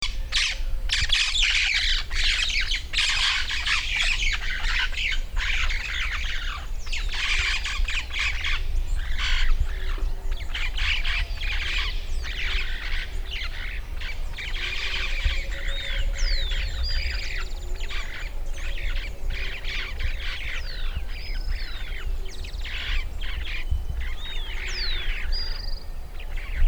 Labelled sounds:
Red-billed Parrot (Pionus sordidus)
- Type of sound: flight call
- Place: Distrito Metropolitano de Quito, Pichincha, Parroquia Nanegalito, Nueva Granada, Hacienda Los Yumbos, Ecuador
- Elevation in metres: 1600
- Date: 2021-10-10 05:29